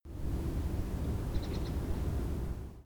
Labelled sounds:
Ring Ouzel (Turdus torquatus)
- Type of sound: flight call, nocturnal flight call
- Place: Tarnos, Landes, Nouvelle-Aquitaine, France
- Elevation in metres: 40
- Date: 2019-04-02 06:00
- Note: filter : Amplify